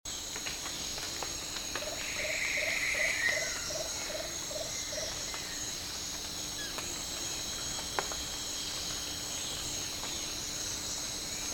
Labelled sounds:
Lemon-throated Barbet (Eubucco richardsoni)